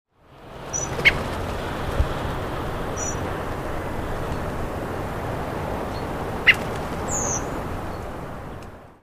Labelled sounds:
Redwing (Turdus iliacus)
- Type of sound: call
- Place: Friedhof der Namenlosen, Duene, Heligoland, Schleswig-Holstein, Germany
- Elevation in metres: 2
- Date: 2012-10-18 08:36
- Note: Migrant resting and foraging in dense sea buckthorn. Recording Low-frequency filtered to get rid of background noise. Recording equipment: Sennheiser ME67, Sound Devices 702